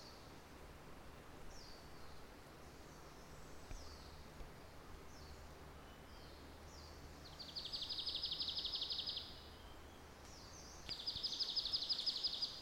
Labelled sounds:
Hume's Treecreeper (Certhia manipurensis)
- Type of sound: song